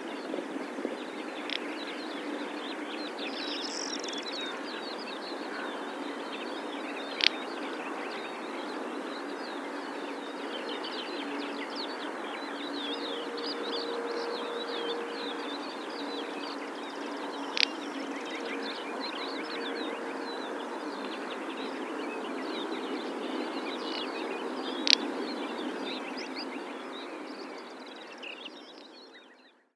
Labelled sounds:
Little Bustard (Tetrax tetrax)
- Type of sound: song